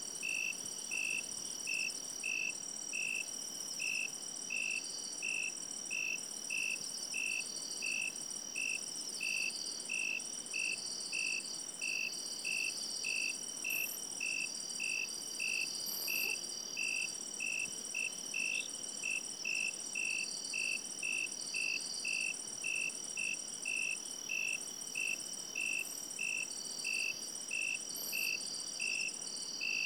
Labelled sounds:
Oecanthus indicus
- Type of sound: calling song